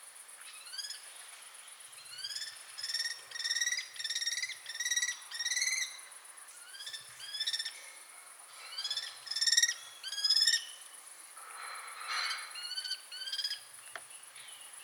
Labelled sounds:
Common Kestrel (Falco tinnunculus)
- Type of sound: begging call
- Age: juvenile
- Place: Chassey, Côte-d'Or, Bourgogne-Franche-Comté, France
- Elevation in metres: 320
- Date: 2023-07-06 09:00
- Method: in the hand